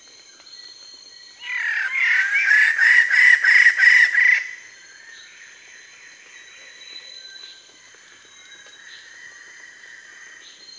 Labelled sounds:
Standardwing (Semioptera wallacii)
- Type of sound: song